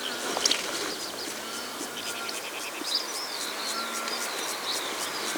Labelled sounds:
Pine Bunting (Emberiza leucocephalos)
- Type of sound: flight call
- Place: Kabansky District, Buryatiya Republits, Russian Federation
- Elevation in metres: 460
- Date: 2019-06-22 05:00